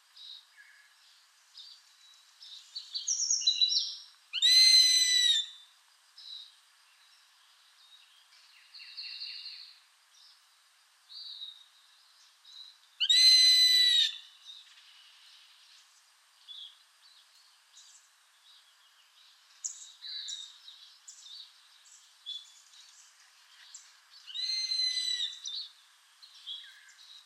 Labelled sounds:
Zone-tailed Hawk (Buteo albonotatus)
- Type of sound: call